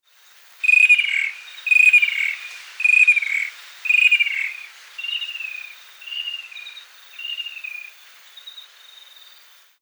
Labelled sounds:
Striped Kingfisher (Halcyon chelicuti)
- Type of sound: song
- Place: Kasanka National Park, Zambia
- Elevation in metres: 1200
- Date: 2020-03-10